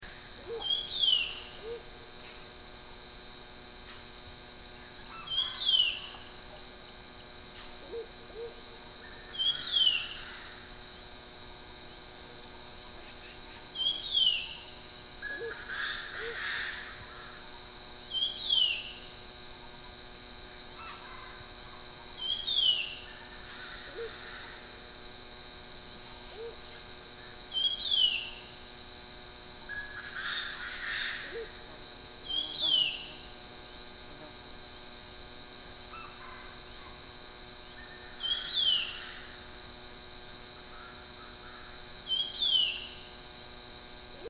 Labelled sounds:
Puff-throated Babbler (Pellorneum ruficeps)
- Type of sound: call
- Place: Sorng Rokavorn Community Forest, Oddar Meanchey Province, Cambodia
- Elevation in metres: 60
- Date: 2010-11-23 18:00